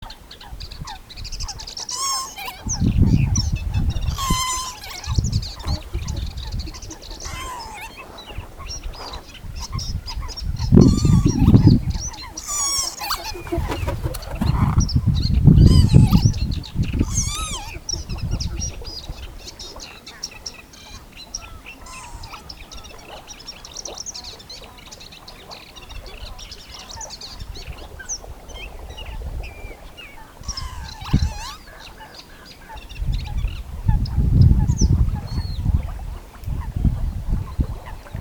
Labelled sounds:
Northern Lapwing (Vanellus vanellus)
- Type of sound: call
- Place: Priyutnenskiy rayon, Respublika Kalmykiya, Russian Federation
- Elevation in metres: 10
- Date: 2017-04-13 09:00